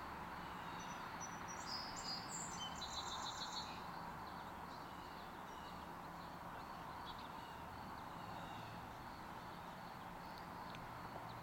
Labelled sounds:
Song Sparrow (Melospiza melodia)
- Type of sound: song